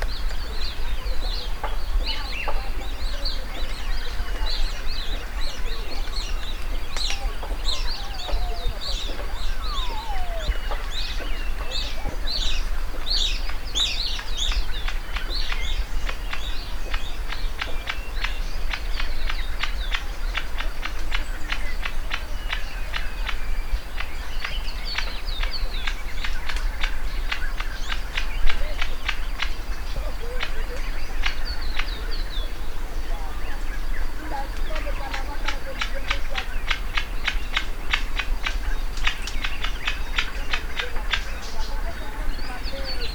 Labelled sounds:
Grey-striped Spurfowl (Pternistis griseostriatus)
- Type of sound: call